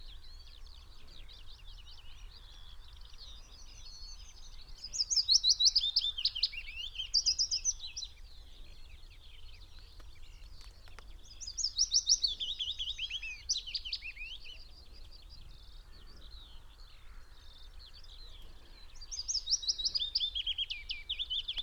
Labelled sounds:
Willow Warbler (Phylloscopus trochilus)
- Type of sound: song
- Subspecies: trochilus
- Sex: male
- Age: adult
- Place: Ryedale District, (near Helperthorpe), North Yorkshire, England, United Kingdom
- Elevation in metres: 80
- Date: 2020-05-28 06:55
- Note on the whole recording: Willow warbler 1 song ... xlr SASS to Zoom H5 on tripod ... not filtered ... background noise ... taken from extended recording ... distant willow warbler 2 ... murky morning with moisture falling from the trees